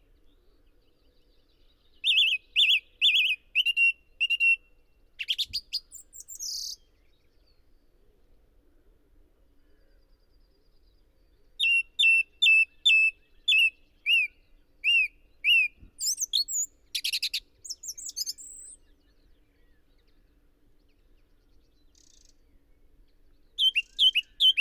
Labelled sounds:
Song Thrush (Turdus philomelos)
- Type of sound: song